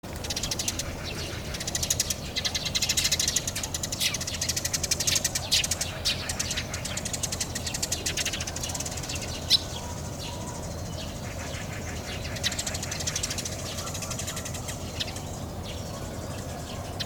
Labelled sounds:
Eurasian Tree Sparrow (Passer montanus)
- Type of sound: call
- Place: Mikhaylovskiy rayon, Primorskiy kray, Russian Federation
- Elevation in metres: 260
- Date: 2015-04-30 09:00